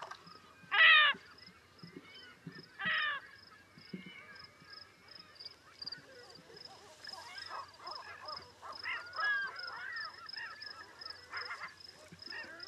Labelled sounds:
California Gull (Larus californicus)
- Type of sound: call